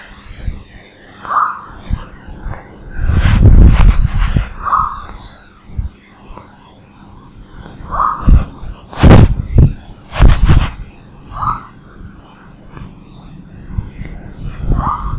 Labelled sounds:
Indian Scops Owl (Otus bakkamoena)
- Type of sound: call
- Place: Bengaluru, Bengaluru, Karnataka, India
- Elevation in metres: 900
- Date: 2015-03-13 02:00
- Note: Noise reduction used. This place has very few trees and many buildings around